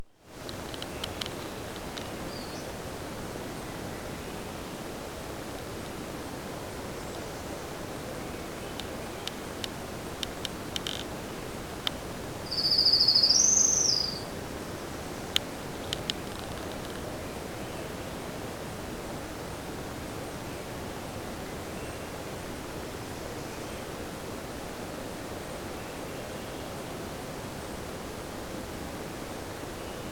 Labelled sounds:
Orange-crowned Warbler (Leiothlypis celata)
- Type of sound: song
- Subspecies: lutescens
- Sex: male
- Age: adult
- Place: Cape Arago State Park, Coos Bay, Coos County, Oregon, United States
- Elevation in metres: 50
- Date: 2020-06-09 13:55
- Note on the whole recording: Recorded as video with Nikon 3400 DSLR camera. Converted to mp3 format and amplified with Audacity